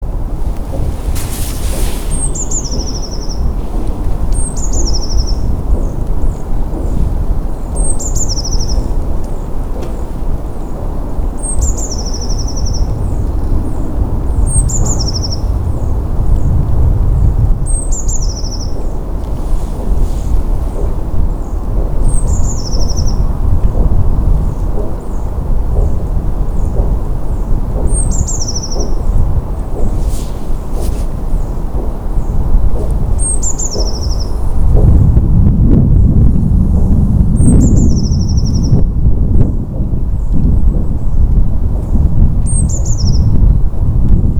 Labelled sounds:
Eurasian Blue Tit (Cyanistes caeruleus)
- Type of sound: song
- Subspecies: orientalis
- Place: Cheboksarskiy rayon, Chuvashia, Russian Federation
- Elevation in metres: 120
- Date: 2017-03-16 09:00